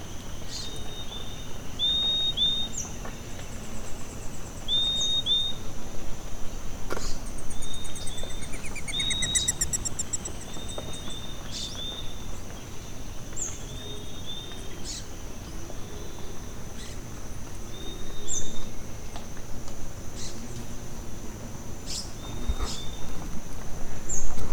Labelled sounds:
Purple-throated Euphonia (Euphonia chlorotica)
- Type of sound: song